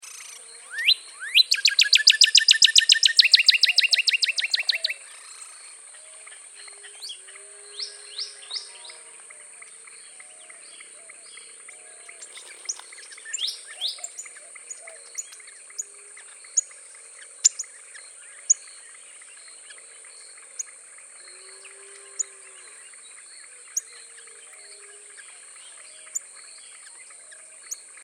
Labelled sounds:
Northern Cardinal (Cardinalis cardinalis)
- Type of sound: call, song
- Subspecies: affinis
- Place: Las Cabras, Álamos, Sonora, Mexico
- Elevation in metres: 300
- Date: 2019-07-24 07:02
- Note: male N Cardinal in vigorous pursuit of a female